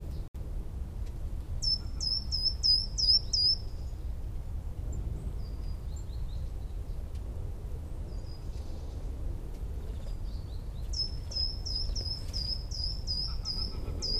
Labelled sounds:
Short-toed Treecreeper (Certhia brachydactyla)
- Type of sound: call
- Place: Dahme-Spreewald (near Heidesee), Brandenburg, Germany
- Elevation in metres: 30
- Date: 2014-02-21 15:30